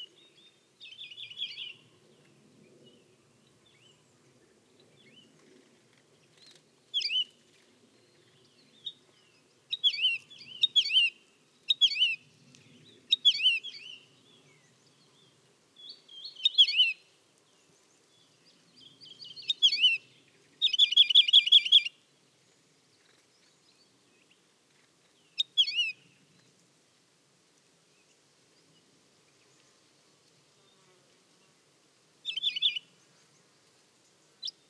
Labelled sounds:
Woodlark (Lullula arborea)